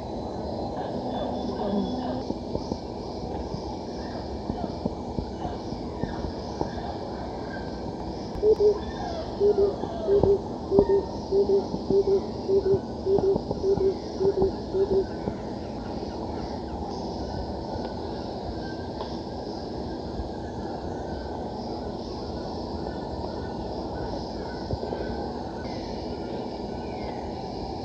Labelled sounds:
Gilded Barbet (Capito auratus)
- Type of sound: song